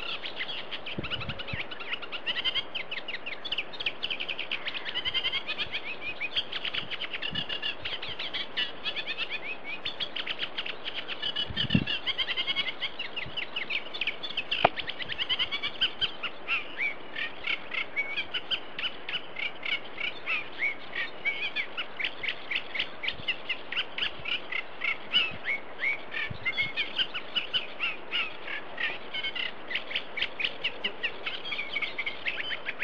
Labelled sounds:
Eurasian Reed Warbler (Acrocephalus scirpaceus)
- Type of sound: song